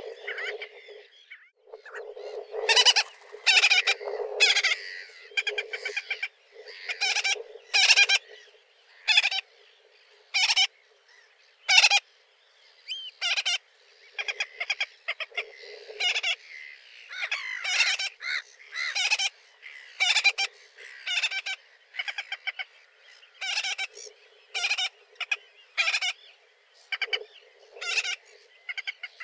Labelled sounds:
Gull-billed Tern (Gelochelidon nilotica)